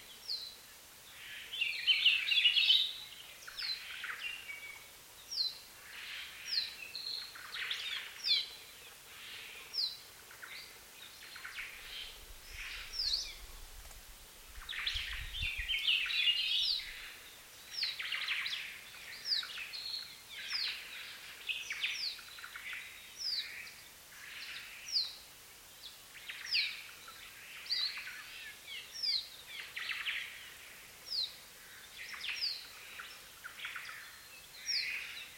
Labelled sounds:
Hawaii Akepa (Loxops coccineus)